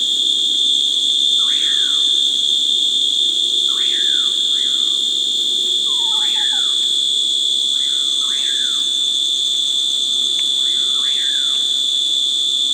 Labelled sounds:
Eastern Screech Owl (Megascops asio)
- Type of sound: whinny